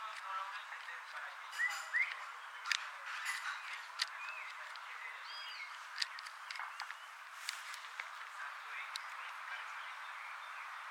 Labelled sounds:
Crested Bobwhite (Colinus cristatus)
- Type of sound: song
- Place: Cereté, Córdoba, Colombia
- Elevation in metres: 10
- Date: 2016-05-04 16:00
- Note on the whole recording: Calling from cattle pasture adjacent to low density residential neighborhood. Recording edited for clarity